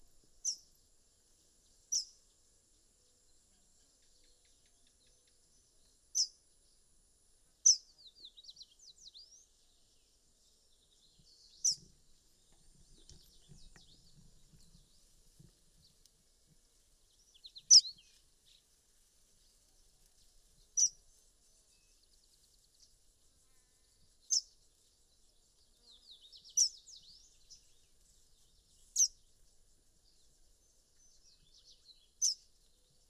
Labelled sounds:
Verdin (Auriparus flaviceps)
- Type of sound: call
- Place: Topolobampo, Ahome, Sinaloa, Mexico
- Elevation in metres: 0
- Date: 2019-07-12 09:00